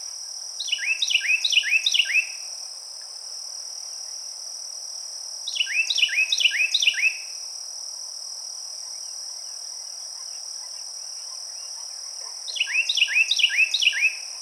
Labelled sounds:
Carolina Wren (Thryothorus ludovicianus)
- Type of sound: song